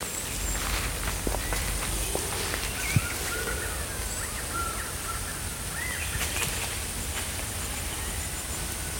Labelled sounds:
Andaman Green Pigeon (Treron chloropterus)
- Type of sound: call
- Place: South Andaman, Andaman and Nicobar Islands, India
- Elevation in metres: 10
- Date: 2019-08-14 12:30